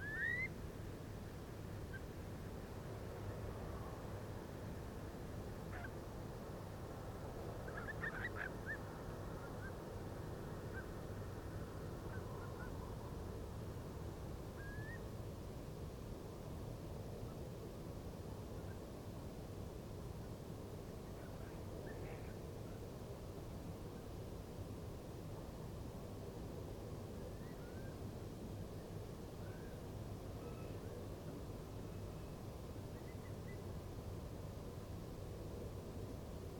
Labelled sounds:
Eurasian Curlew (Numenius arquata)